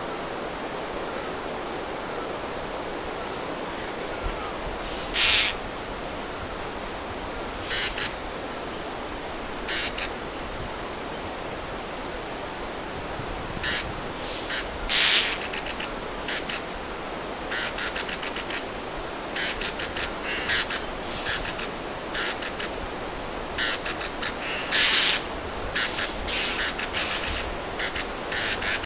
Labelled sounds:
Chestnut-bellied Rock Thrush (Monticola rufiventris)
- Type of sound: call